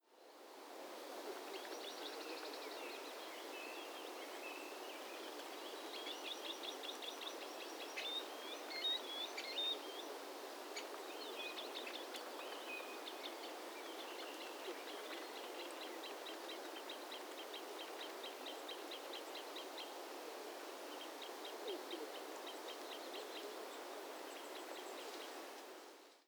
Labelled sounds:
Green Sandpiper (Tringa ochropus)
- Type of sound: call, song
- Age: adult
- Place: Gmina Wyry (near Wyry), mikołowski, śląskie, Poland
- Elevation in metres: 260
- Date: 2020-05-19 18:20
- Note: Fish ponds in the forest, high pass filter 300 Hz 48 dB, ZOOM H1n